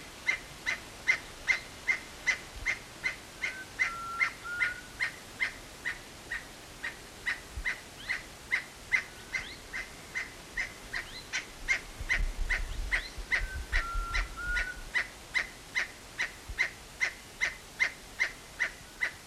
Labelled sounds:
White-throated Toucanet (Aulacorhynchus albivitta)
- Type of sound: song